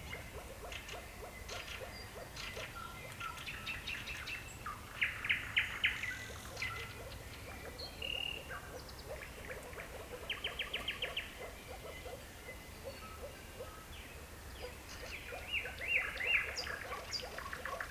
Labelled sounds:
Thrush Nightingale (Luscinia luscinia)